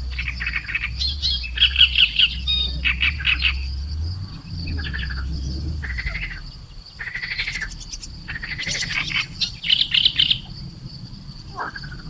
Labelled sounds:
Great Reed Warbler (Acrocephalus arundinaceus)
- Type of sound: song